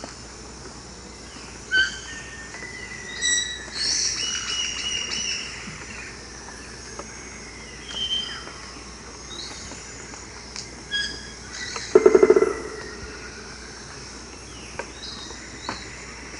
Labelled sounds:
White-bellied Parrot (Pionites leucogaster)
- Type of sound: call, song
- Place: Reserva Extrativista Alto Juruá. Foz do Breu, Brazil
- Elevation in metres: 230
- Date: 1999-09-15 06:10